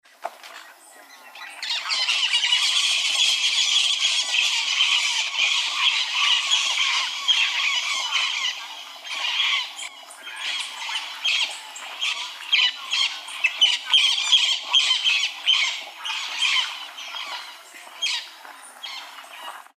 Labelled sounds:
Bronze-winged Parrot (Pionus chalcopterus)
- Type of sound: call, flight call
- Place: Mindo, Pichincha, Ecuador
- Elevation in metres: 1200
- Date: 2013-12-05 07:48